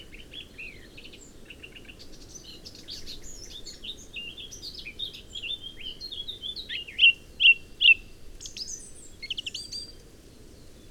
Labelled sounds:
Song Thrush (Turdus philomelos)
- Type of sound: song